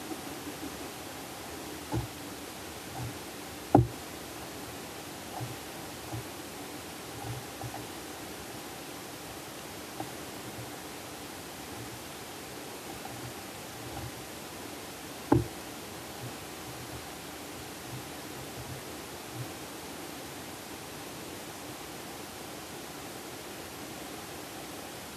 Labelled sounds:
Black Woodpecker (Dryocopus martius)
- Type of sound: drumming
- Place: Augsburg, Bavarian Swabia, Bavaria, Germany
- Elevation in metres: 500
- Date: 2015-11-27 12:00